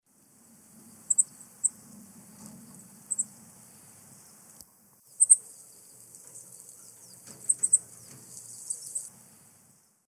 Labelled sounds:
Golden-crowned Tanager (Iridosornis rufivertex)
- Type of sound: calls
- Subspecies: rufivertex
- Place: Azuay: upper Gualaceo-Limón road, Ecuador
- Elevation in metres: 3300